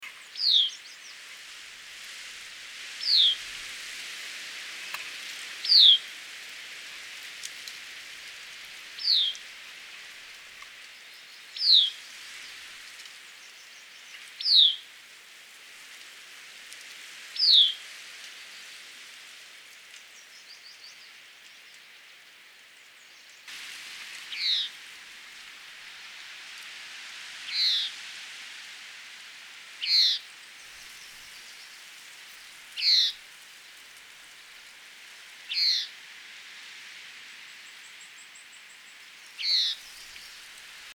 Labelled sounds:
Grey-cheeked Thrush (Catharus minimus)
- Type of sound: call
- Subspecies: aliciae
- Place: Nome-Kougarok Road, Nome, Alaska, United States
- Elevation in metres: 100
- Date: 2015-06-01 14:19